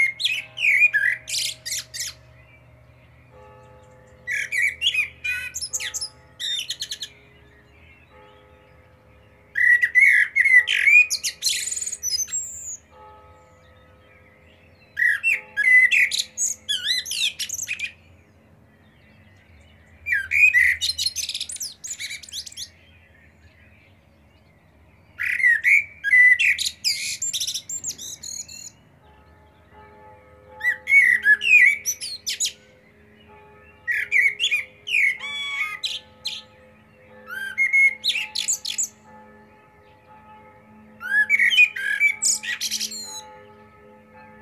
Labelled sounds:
Common Blackbird (Turdus merula)
- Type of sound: song